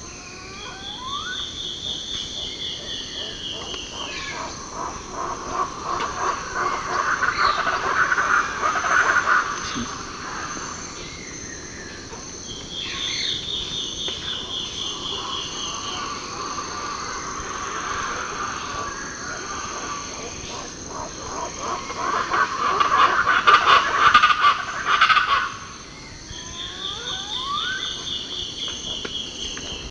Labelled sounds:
Speckled Chachalaca (Ortalis guttata)
- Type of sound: song